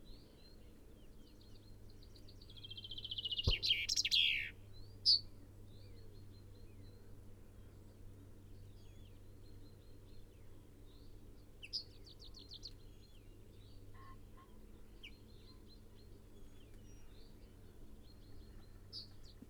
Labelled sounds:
Common Chaffinch (Fringilla coelebs)
- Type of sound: call, song
- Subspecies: coelebs
- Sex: male
- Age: adult
- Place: Ryedale District (near Weaverthorpe), North Yorkshire, England, United Kingdom
- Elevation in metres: 90
- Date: 2022-04-03 06:40
- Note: Chaffinch song ... call ... not edited ... background noise